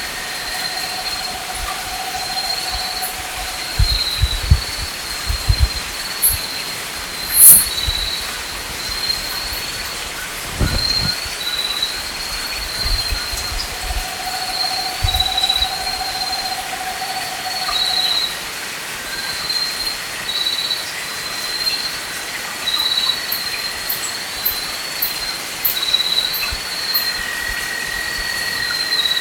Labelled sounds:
Middle American Screech Owl (Megascops guatemalae)
- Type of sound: song
- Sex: male
- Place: Arroyo Santa Barbara, Reserva Monte Mojino, Sonora, Mexico
- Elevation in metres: 800
- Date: 2018-12-13 17:30
- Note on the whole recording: We initially used playback for detection, then two males proceeded to have territorial dispute. Recorded with iPhone XR with Rode Rec app. I used high pass filter, noise reduction, and amplification in Audacity. Same bird as XC461156, XC461157, and XC461158